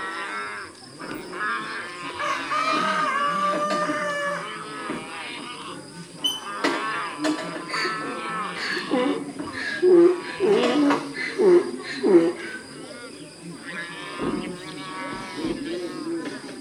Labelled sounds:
Great White Pelican (Pelecanus onocrotalus)
- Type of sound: begging call